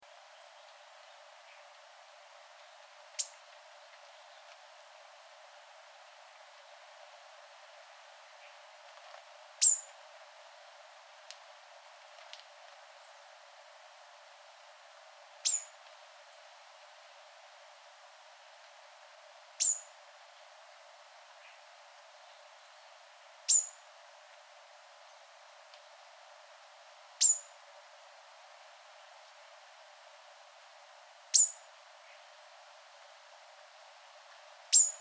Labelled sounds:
White-rimmed Warbler (Myiothlypis leucoblephara)
- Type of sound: call
- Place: Agulhas Negras (Puesto de Avanzada), Planalto, PN Itatiaia, Rio de Janeiro, Brazil
- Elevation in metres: 2240
- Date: 2017-02-02 10:00